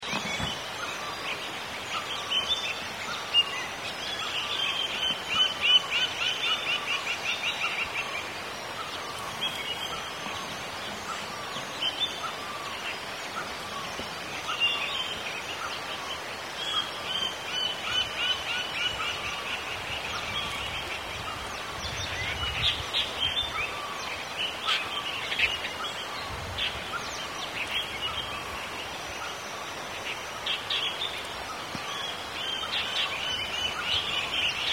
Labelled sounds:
Bay Woodpecker (Blythipicus pyrrhotis)
- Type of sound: song
- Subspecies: sinensis
- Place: Jiuliushan NR, Jiangxi, China
- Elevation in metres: 400
- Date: 2016-01-08 09:30